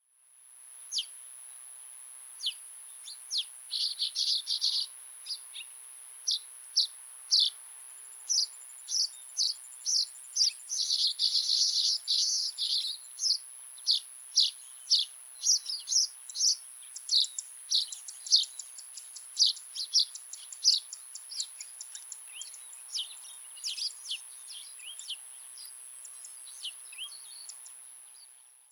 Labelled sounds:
Streaked Weaver (Ploceus manyar)
- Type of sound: call, song
- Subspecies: williamsoni
- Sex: male
- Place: Ban Na Khouay, Vientiane Prefecture, Laos
- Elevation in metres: 170
- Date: 2023-05-14 08:15